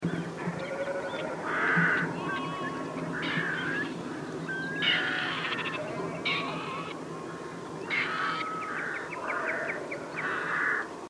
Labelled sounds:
Grey Partridge (Perdix perdix)
- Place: Langley, Northumberland, England, United Kingdom
- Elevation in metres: 300
- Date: 2023-05-13 20:00
- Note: Clear still evening Some High pass filtering - -6db normalization. Area of rough damp pasture and heather moorland Initially I thought it was common snipe - but now think maybe Grey Partridge. I am refering to the 4 coarse calls after the rook. Edit - see discussion - now recorded as grey partridge